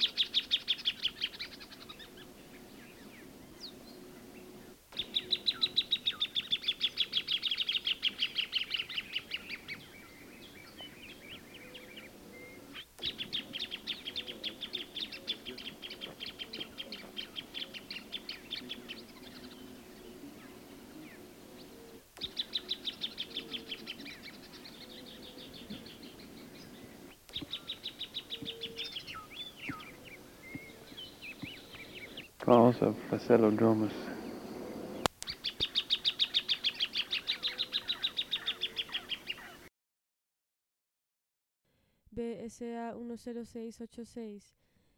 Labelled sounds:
Plain Thornbird (Phacellodomus inornatus)
- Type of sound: song